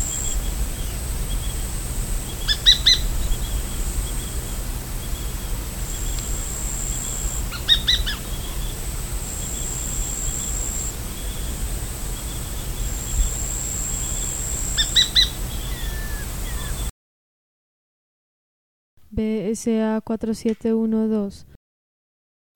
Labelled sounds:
White-whiskered Spinetail (Synallaxis candei)